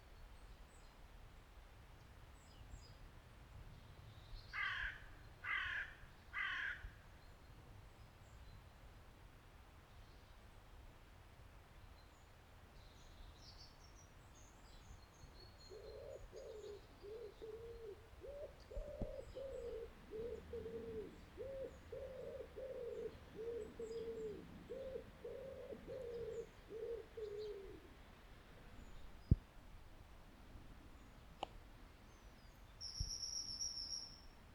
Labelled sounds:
Carrion Crow (Corvus corone)
- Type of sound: call